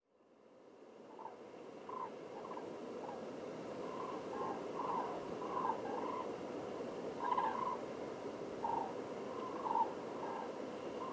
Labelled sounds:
Common Crane (Grus grus)
- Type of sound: nocturnal flight call
- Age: adult, juvenile
- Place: Landsort, Nynäshamn Municipality, Stockholms län, Sweden
- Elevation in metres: 10
- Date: 2023-10-02 23:00